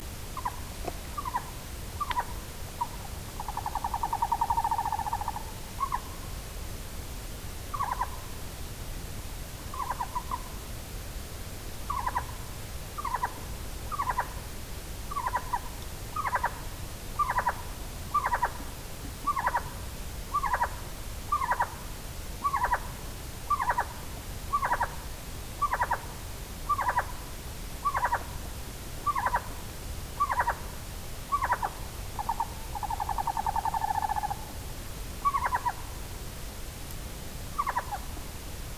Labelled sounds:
Western Screech Owl (Megascops kennicottii)
- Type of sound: call
- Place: Chilao Visitor Center, San Gabriel Mountains, Los Angeles County, CA, United States
- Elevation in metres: 1600
- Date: 2012-11-27 23:08
- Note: Seen in an area with incense cedars, oaks, ponderosa pine, and chaparral. Equipment: Olympus LS-10 equipped with a Sennheiser MKE-400 short shotgun microphone